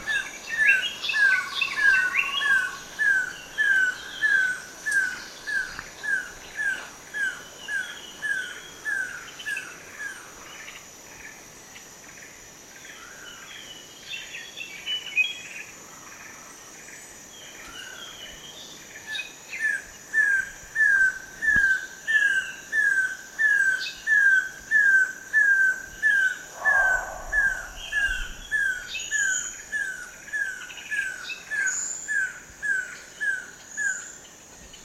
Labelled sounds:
Black-throated Wren-Babbler (Turdinus atrigularis)
- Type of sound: song
- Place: Danum Valley Field Centre, Danum Valley, Sabah, Borneo, Malaysia
- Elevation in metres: 160
- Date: 2015-08-21 08:00